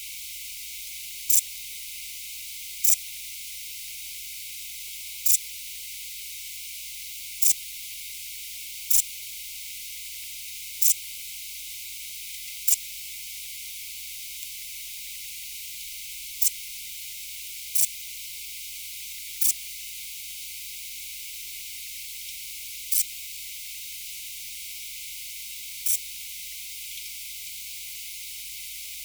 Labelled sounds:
Maquis Bush-cricket (Rhacocleis silvestrii)
- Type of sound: calling song